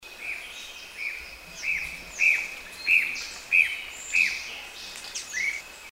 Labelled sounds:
Brown-crested Flycatcher (Myiarchus tyrannulus)
- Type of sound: call
- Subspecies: cooperi
- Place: Tikal National Park, Peten, Guatemala
- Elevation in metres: 240
- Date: 2013-03-10 10:30
- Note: From the canopy above me in thick primary forest